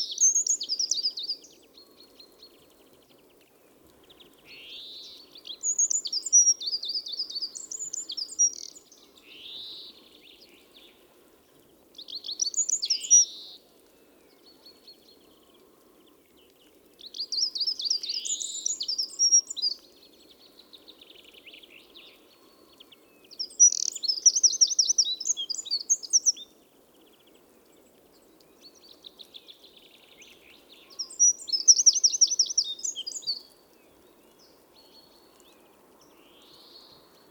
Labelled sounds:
Dunnock (Prunella modularis)
- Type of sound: song